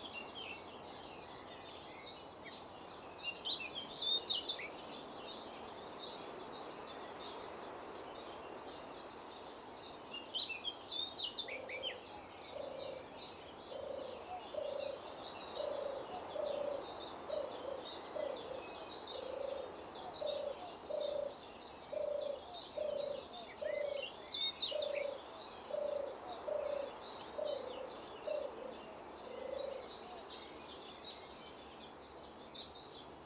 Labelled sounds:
European Turtle Dove (Streptopelia turtur)
- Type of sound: song